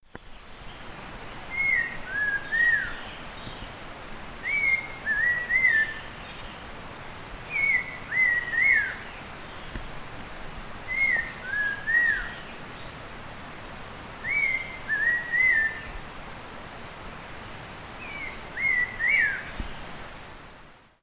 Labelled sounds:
Abbott's Babbler (Malacocincla abbotti)
- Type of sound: song
- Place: Ao Tong, Wang Wiset District, Trang, Thailand
- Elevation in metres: 100
- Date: 2009-11-13 12:00